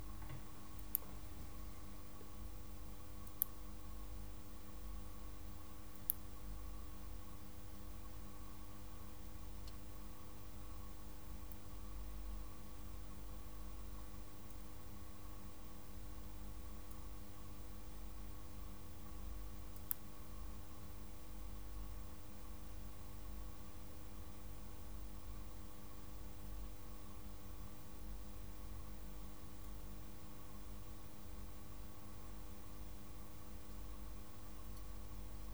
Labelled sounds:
Stictophaula armata
- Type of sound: calling song
- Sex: male
- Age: adult
- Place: Chiang Mai, foothills of Doi Suthep, Huei Kaeo to Monthatarn Waterfall, Thailand
- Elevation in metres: 400
- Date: 1993-04-08
- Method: studio recording
- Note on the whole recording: Filename: star9311_125.wav; light: position-detection lamp; tape no.: KG1/1993; oder anderes Tier; Antwort von CH5277 (W violett rechts); Maennchen laesst sich von zweitem, nicht aufgenommenen Maennchen zu einigen Silben anregen; fliegt nach Weibchen-Antwort schnell und ges